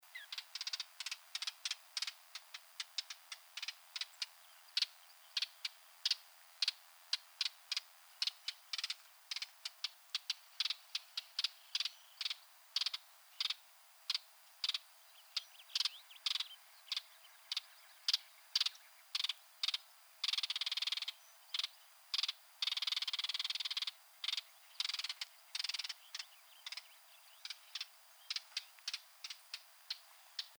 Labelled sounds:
Hooded Oriole (Icterus cucullatus)
- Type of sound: alarm call
- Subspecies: nelsoni
- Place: Silver Creek, Cave Creek Canyon, Cochise County, Arizona, United States
- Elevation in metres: 1500
- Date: 2012-08-08 07:33